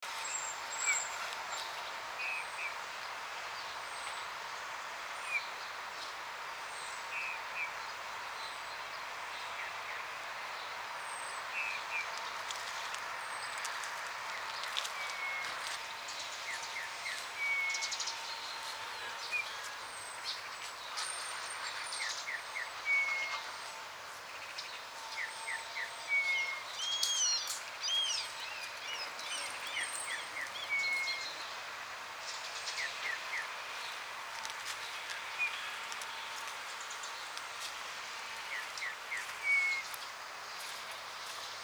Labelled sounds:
Eurasian Bullfinch (Pyrrhula pyrrhula)
- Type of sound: song
- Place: Police, Województwo zachodniopomorskie, Poland
- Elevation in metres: 0
- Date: 2018-03-13 11:00